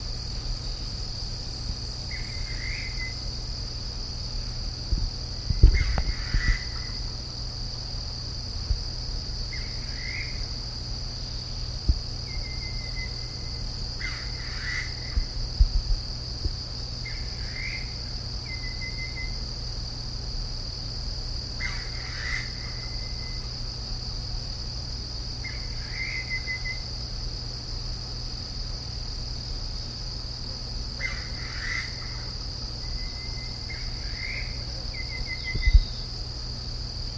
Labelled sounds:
Taiwan Bamboo Partridge (Bambusicola sonorivox)
- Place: 祥莉花園, Hsinchu County, Taiwan
- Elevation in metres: 1000
- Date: 2022-08-15 07:06